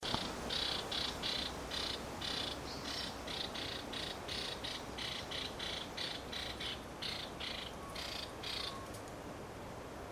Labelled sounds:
Placid Greenbul (Phyllastrephus placidus)
- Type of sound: call
- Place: Thigiri Forest, Nairobi, Kenya
- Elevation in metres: 1700
- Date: 2013-02-23 12:30
- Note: Pair in thick undergrowth